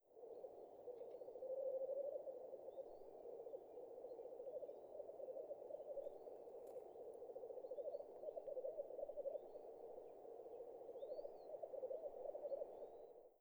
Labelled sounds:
Black Grouse (Lyrurus tetrix)
- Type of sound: song
- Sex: male
- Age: adult
- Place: Katthällarna, Kloten, Sweden
- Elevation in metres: 260
- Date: 2022-04-24 05:30